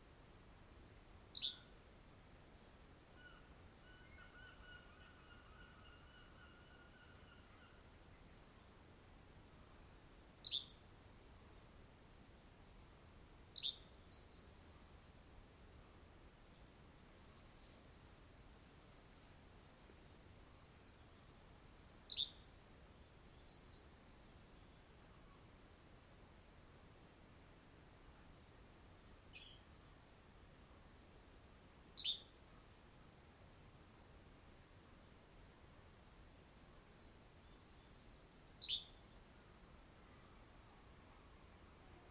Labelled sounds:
Yellow-bellied Flycatcher (Empidonax flaviventris)